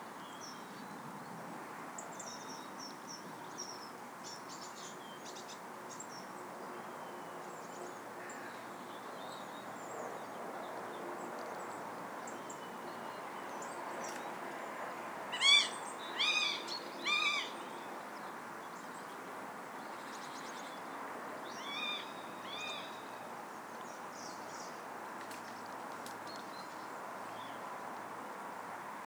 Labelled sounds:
Common Buzzard (Buteo buteo)
- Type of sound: call